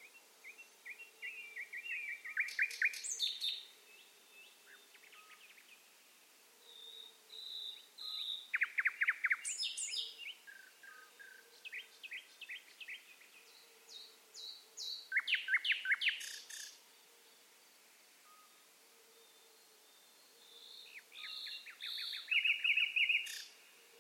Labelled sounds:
Common Nightingale (Luscinia megarhynchos)
- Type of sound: song